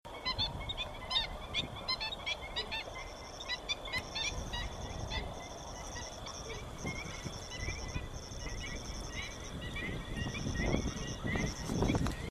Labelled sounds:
Black-winged Stilt (Himantopus himantopus)
- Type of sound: flight call
- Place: Paul de Lagos, Lagos, Faro, Portugal
- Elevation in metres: 30
- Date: 2018-08-23 20:50